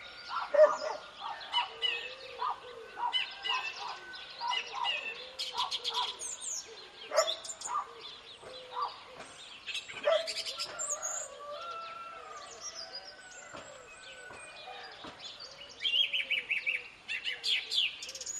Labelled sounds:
Song Thrush (Turdus philomelos)
- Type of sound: song